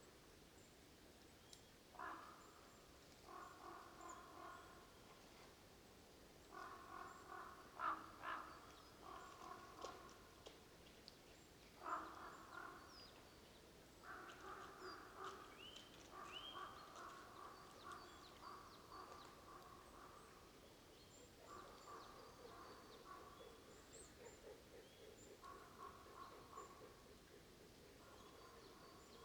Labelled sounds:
Northern Raven (Corvus corax)
- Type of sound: flight call